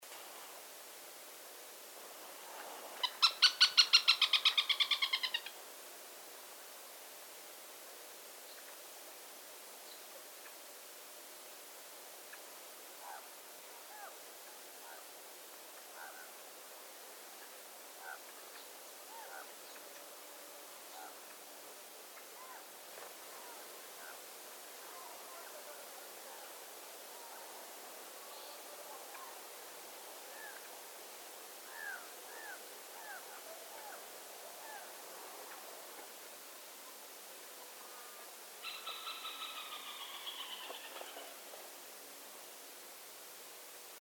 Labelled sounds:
Arabian Woodpecker (Dendrocoptes dorae)
- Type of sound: song
- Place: Tanomah Tourist Park, Aseer Province, Saudi Arabia
- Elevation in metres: 2300
- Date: 2021-11-30 11:34